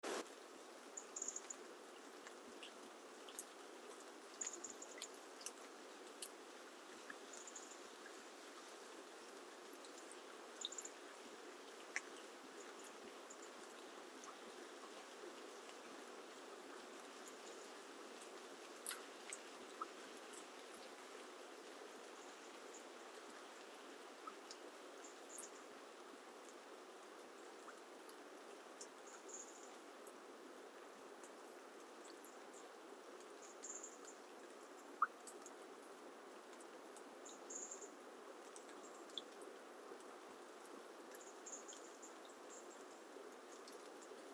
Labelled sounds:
European Robin (Erithacus rubecula)
- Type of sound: call
- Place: Augsburg, Siebentischwald, east of past Behringer Hof, Germany
- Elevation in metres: 500
- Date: 2017-07-23 05:00